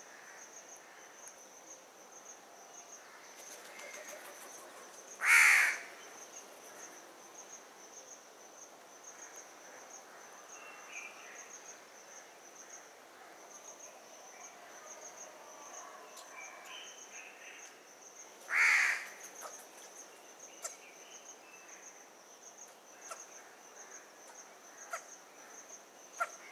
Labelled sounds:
House Crow (Corvus splendens)
- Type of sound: call